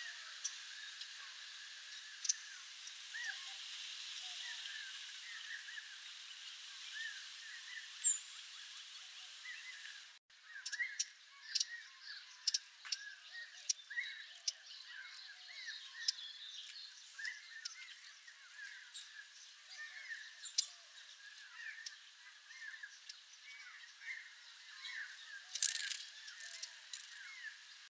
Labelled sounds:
Broad-billed Hummingbird (Cynanthus latirostris)
- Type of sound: call